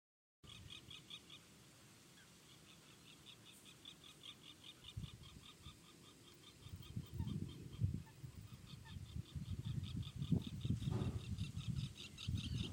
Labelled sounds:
Common Tern (Sterna hirundo)
- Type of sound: call
- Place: Casei Gerola, Provincia di Pavia, Lombardia, Italy
- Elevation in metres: 70
- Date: 2019-05-29 16:07